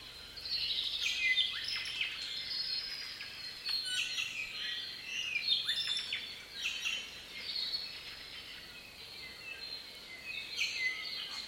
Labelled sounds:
Hawaii Creeper (Loxops mana)